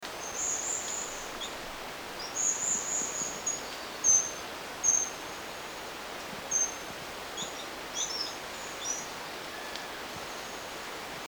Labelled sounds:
Velvet Asity (Philepitta castanea)
- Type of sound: call
- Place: Ranomafana National Park, Madagascar
- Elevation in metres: 950
- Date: 1993-10-20
- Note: Previously published on AVoCet as AV10321. Certainty: 100%. ID determined by: seen well. Age: (determined by plumage). GPS: Google Earth. aggressive